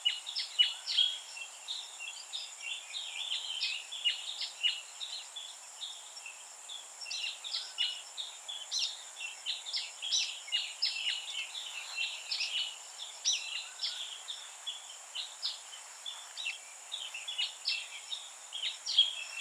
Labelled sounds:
Black Bulbul (Hypsipetes leucocephalus)